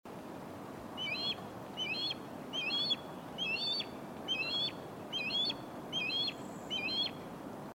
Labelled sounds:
Western Osprey (Pandion haliaetus)
- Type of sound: call
- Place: Revelstoke, Columbia-Shuswap, British Columbia, Canada
- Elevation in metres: 440
- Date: 2017-07-04 11:00
- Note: Call given in circling display flight. Repeated every ~15 seconds